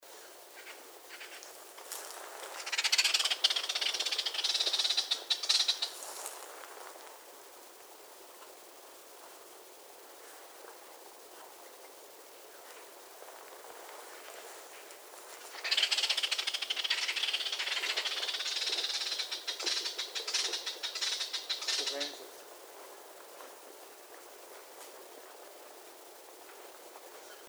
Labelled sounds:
Grey-barred Wren (Campylorhynchus megalopterus)
- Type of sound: call, song
- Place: Cerro San Felipe, Oaxaca, Mexico
- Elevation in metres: 2900
- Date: 2015-01-27 11:30